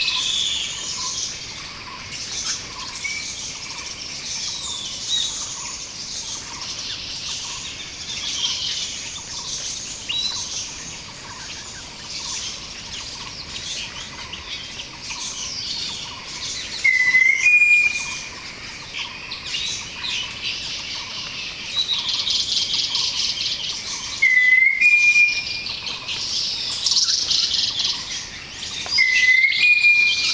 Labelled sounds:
Marbled Wren-Babbler (Turdinus marmoratus)
- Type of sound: song